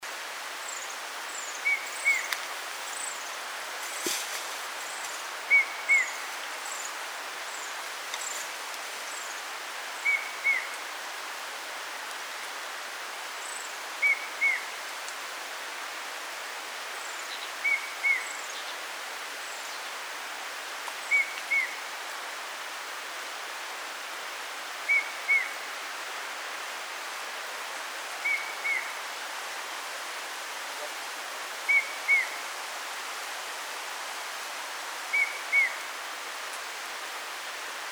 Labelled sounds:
Urubamba Antpitta (Grallaria occabambae)
- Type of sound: song
- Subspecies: occabambae
- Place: Ollantaytambo-Quillabamba road, Cuzco, Peru
- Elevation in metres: 3500
- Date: 2014-07-10 08:00
- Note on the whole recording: Song in response to playback from unseen bird in treeline elfin forest upslope from road